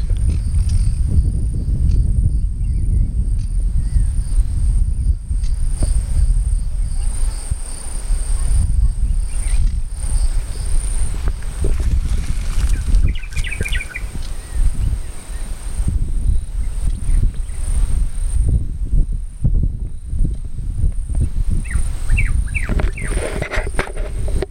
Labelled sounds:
Lesser Swamp Warbler (Acrocephalus gracilirostris)
- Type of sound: Song